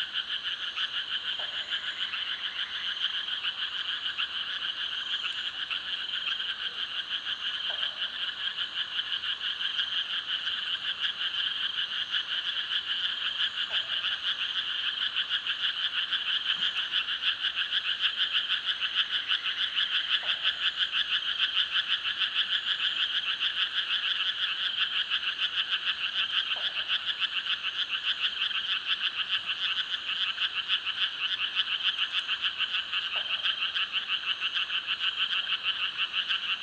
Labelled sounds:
Broad-palmed Frog (Litoria latopalmata)
- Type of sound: advertisement call